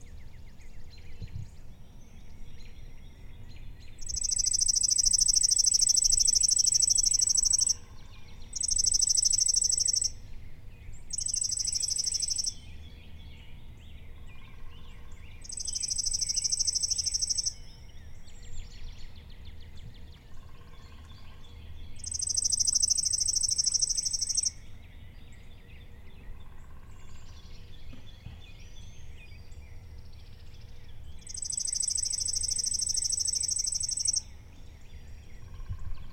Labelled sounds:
Chipping Sparrow (Spizella passerina)
- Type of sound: song